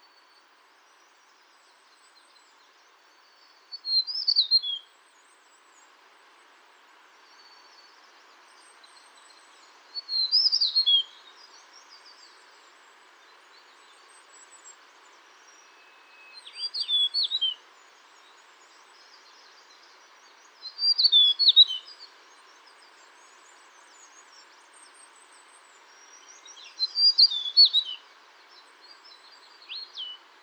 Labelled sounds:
Grey Bush Chat (Saxicola ferreus)
- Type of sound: song